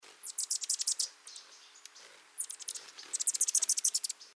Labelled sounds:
Anna's Hummingbird (Calypte anna)
- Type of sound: call, chase call
- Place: Portal, Arizona, United States
- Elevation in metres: 1400
- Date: 2010-10-19 08:30